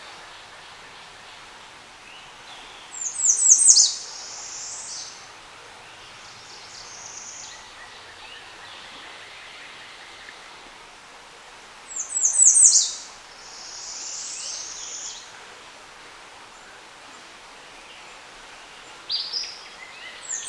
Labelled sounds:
American Redstart (Setophaga ruticilla)
- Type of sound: song
- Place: Frog Pond Turf farm, Hurtsboro, Russell County, Alabama, United States
- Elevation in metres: 80
- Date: 2016-04-30 13:00
- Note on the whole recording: Bird was singing up in a tree. Unable to locate it. near a stream in the forest. Perhaps an American Redstart?